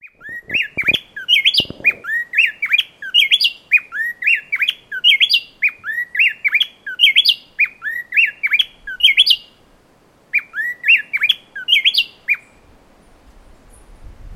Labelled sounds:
Grey-breasted Wood Wren (Henicorhina leucophrys)
- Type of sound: song
- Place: Monte Verde Cloud Forest Reserve, Costa Rica
- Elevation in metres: 1700
- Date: 2015-07-22 07:00